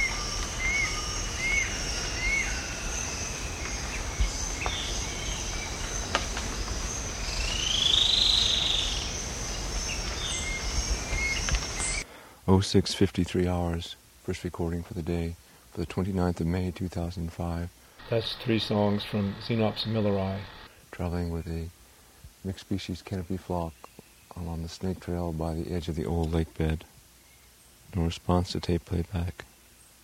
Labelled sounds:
Rufous-tailed Xenops (Microxenops milleri)
- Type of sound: song